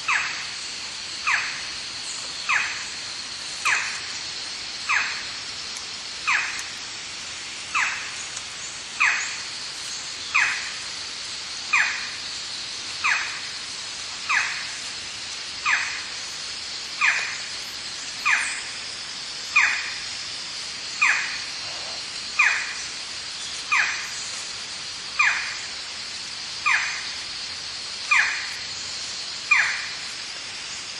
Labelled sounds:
Barred Forest Falcon (Micrastur ruficollis)
- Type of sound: call